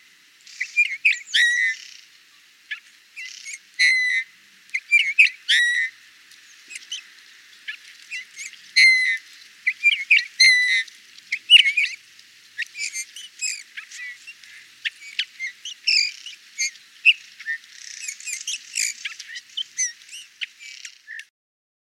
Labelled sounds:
Eurasian Bullfinch (Pyrrhula pyrrhula)